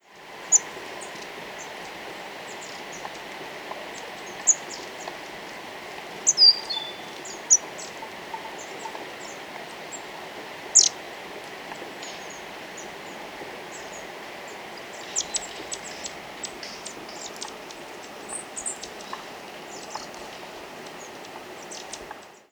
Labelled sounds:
Long-tailed Tit (Aegithalos caudatus)
- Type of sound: call
- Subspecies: tephronotus
- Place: Darıpınarı, Çamlıyayla, Mersin, Turkey
- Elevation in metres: 440
- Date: 2020-12-24 10:00
- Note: High-pass filtered (1250Hz, 6dB). r-05 + pro-mini